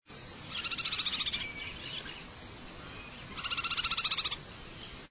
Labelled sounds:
Suiriri Flycatcher (Suiriri suiriri)
- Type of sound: song
- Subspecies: suiriri
- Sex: female, male
- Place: Estancia S. Juan Poriahu, Corrientes -27.42, -57.11, Argentina
- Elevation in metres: 70
- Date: 1998-06-14 16:30
- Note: Two songs from a flycatcher trio. Open woodland near main house